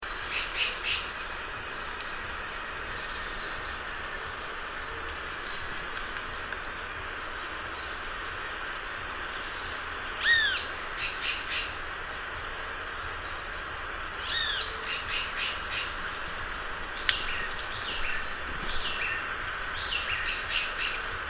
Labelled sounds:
Pale-breasted Thrush (Turdus leucomelas)
- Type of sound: song
- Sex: male
- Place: Quebrada la Honda, zona 1, Ibagué, Tolima, Colombia
- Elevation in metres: 850
- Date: 2017-07-20 09:00